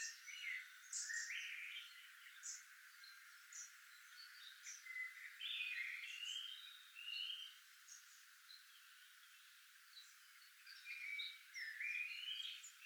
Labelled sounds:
Dunnock (Prunella modularis)
- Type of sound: song